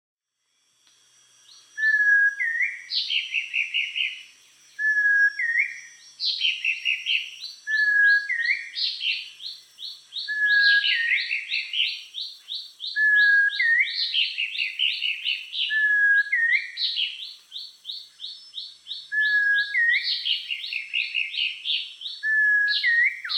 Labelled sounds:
Large Wren-Babbler (Turdinus macrodactylus)
- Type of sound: song
- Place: Yong trail. Taman Negara, Pahang, Malaysia
- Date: 2014-06-02 12:00